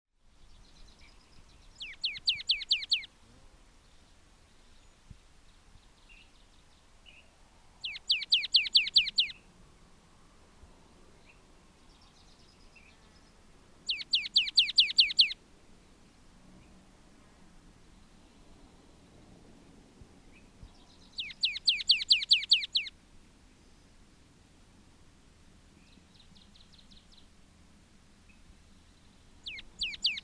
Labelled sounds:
Canyon Towhee (Melozone fusca)
- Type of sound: song
- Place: Patagonia, Santa Cruz County, Arizona, United States
- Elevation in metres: 1200
- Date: 2015-07-15 09:30
- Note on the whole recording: Singing from a mesquite on a rocky slope dominated by bunchgrasses and acacias